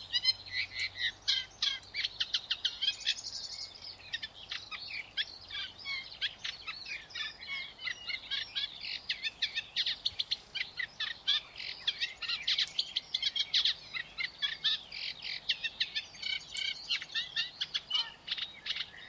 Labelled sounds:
Eurasian Reed Warbler (Acrocephalus scirpaceus)
- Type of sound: song